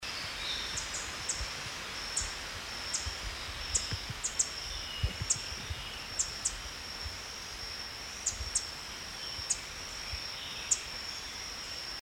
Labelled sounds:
Tennessee Warbler (Leiothlypis peregrina)
- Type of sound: call
- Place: Magdalena: San Lorenzo ridge, Sierra Nevada de Santa Marta, Colombia
- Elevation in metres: 1350
- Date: 2007-02-24 09:10
- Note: Humid forest. Krabbe (2008) cut 2. Tape reference: B 110-112